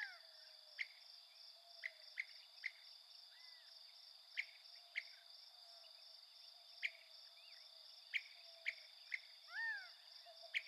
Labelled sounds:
Brown-crested Flycatcher (Myiarchus tyrannulus)
- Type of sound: call